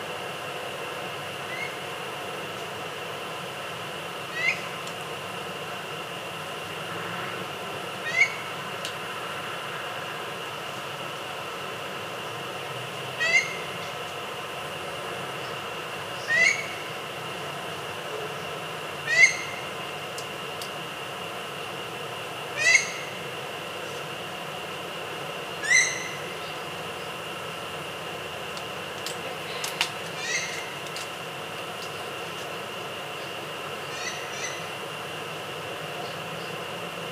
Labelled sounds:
Western Swamphen (Porphyrio porphyrio)
- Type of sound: nocturnal flight call
- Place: Montpellier, Hérault, Occitanie, France
- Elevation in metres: 40
- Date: 2023-06-20 00:00